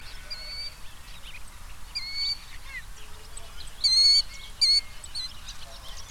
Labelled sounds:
Killdeer (Charadrius vociferus)
- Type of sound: call
- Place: Almoloya marshes, México, Mexico
- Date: 2003-04-18 12:30
- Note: ID certainty 100%. (Archiv. tape 169 side A track 36 seq. A)